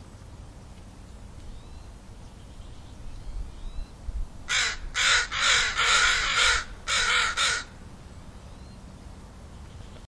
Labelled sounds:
American Crow (Corvus brachyrhynchos)
- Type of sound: call